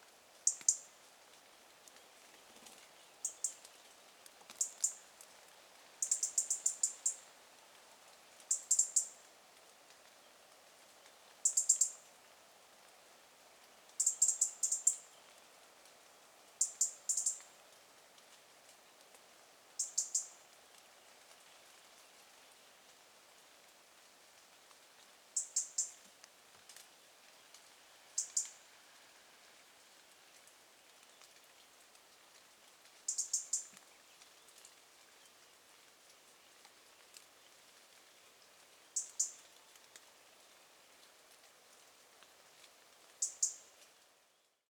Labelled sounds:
European Robin (Erithacus rubecula)
- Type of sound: call